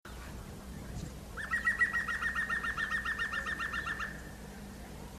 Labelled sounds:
European Green Woodpecker (Picus viridis)
- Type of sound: flight call
- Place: Handschuhsheimer Feld, (near Heidelberg), Baden-Württemberg, Germany
- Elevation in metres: 110
- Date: 2019-02-24 11:12